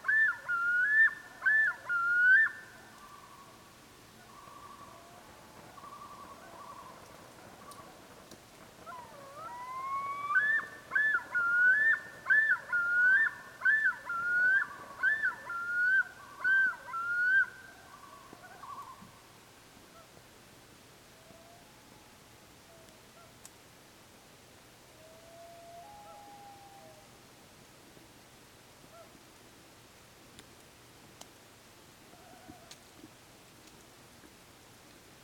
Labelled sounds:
Common Loon (Gavia immer)
- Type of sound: call